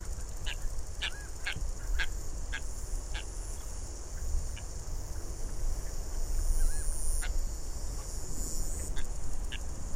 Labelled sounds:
Brown Booby (Sula leucogaster)
- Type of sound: call
- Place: isla larga, PN Marietas, Nayarit, Mexico
- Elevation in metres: 10
- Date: 2016-08-29 13:00